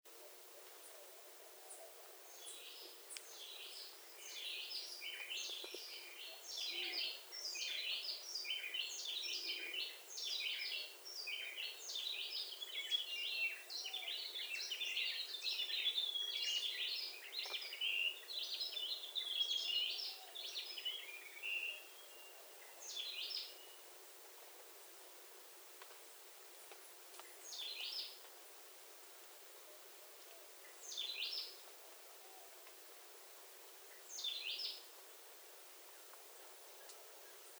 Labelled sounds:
Grey-breasted Wood Wren (Henicorhina leucophrys)
- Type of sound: duet, song
- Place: 9km ENE Mindo, Pichincha, Ecuador
- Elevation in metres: 2200
- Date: 1997-07-20 07:30
- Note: Natural song duet by unseen pair at forest-pasture edge